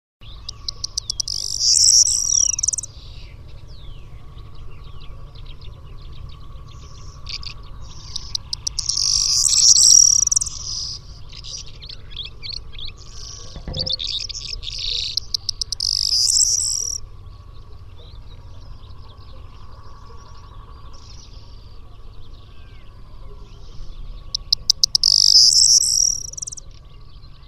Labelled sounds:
Corn Bunting (Emberiza calandra)
- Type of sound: song
- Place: Castuera, La Serena, Extramadura, Spain
- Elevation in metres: 400
- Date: 2008-04-13